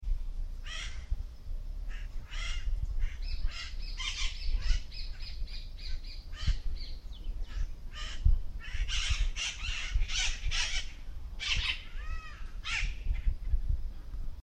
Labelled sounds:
Blue-crowned Parakeet (Thectocercus acuticaudatus)
- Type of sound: call
- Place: Villa Carlos Paz, Santa María, Córdoba, Argentina
- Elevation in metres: 750
- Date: 2018-05-03 12:40
- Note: Vandada de varios individuos (5 a 6). Se los observo en la copa de un arbol (10 a 15 mts.)